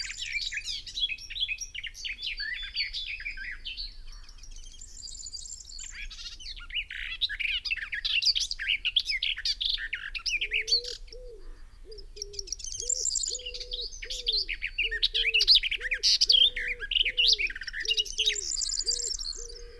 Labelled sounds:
Garden Warbler (Sylvia borin)
- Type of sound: song